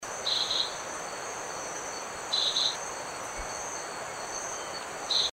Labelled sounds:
Olive-backed Euphonia (Euphonia gouldi)
- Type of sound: call
- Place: La Tirimbina Lodge, Costa Rica
- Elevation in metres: 160
- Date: 2014-01-11 10:00